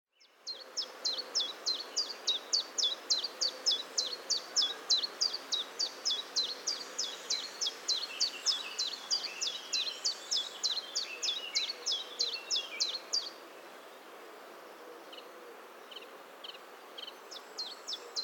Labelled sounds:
Common Chiffchaff (Phylloscopus collybita)
- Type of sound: song
- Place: Ireland, Kingscourt, County Cavan
- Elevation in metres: 60
- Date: 2021-06-04 12:00